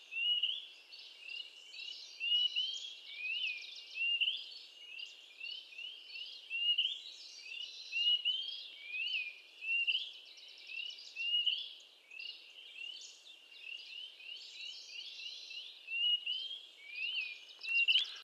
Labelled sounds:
Greater Pewee (Contopus pertinax)
- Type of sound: dawn song